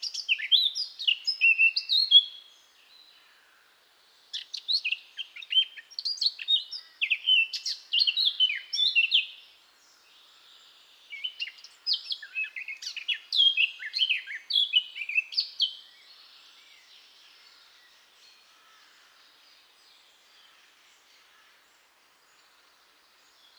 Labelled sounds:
Eurasian Blackcap (Sylvia atricapilla)
- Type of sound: song